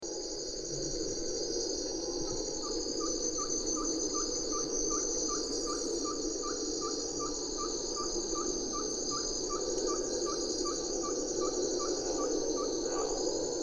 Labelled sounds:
Ferruginous Pygmy Owl (Glaucidium brasilianum)
- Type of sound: song
- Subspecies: ucayalae
- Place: RN Chuchini, Beni Department, Bolivia
- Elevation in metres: 150
- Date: 2021-11-10 05:15